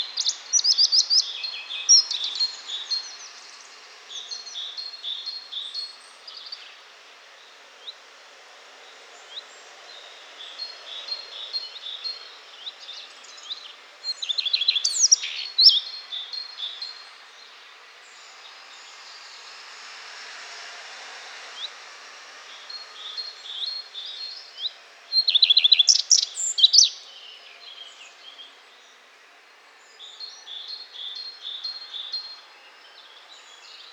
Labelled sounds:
Common Redstart (Phoenicurus phoenicurus)
- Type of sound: song